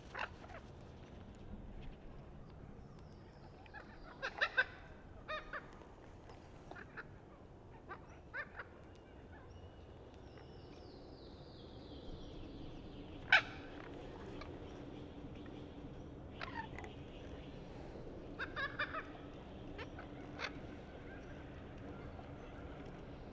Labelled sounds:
Maroon-fronted Parrot (Rhynchopsitta terrisi)
- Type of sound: call